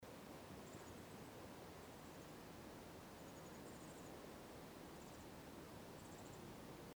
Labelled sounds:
Yellow-faced Grassquit (Tiaris olivaceus)
- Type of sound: call, song
- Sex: female, male
- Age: adult
- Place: Alto Barrantes, San Ramón, Provincia de Alajuela, Costa Rica
- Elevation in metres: 1200
- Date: 2020-03-08 15:30